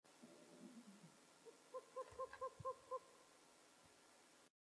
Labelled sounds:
Greater Roadrunner (Geococcyx californianus)
- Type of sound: call
- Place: Paradise Cemetery, Chiricahua Mountains, Cochise County, Arizona, United States
- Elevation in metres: 1600
- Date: 2012-04-01 07:54
- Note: second recording of this individual